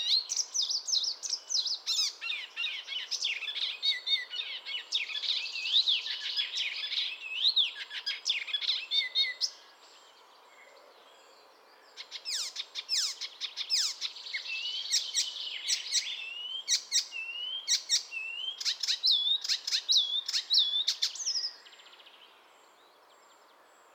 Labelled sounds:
Icterine Warbler (Hippolais icterina)